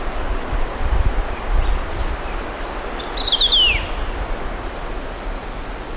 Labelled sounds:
Wallacean Cuckooshrike (Coracina personata)
- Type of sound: call
- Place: Subo, Apui, Alor, Indonesia
- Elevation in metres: 1100
- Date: 2009-08-31 00:00
- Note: Sometimes split as "Alor Cuckoo-shrike"